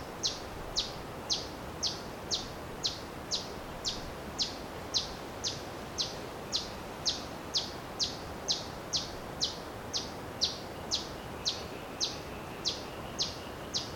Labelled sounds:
Common Bush Tanager (Chlorospingus flavopectus)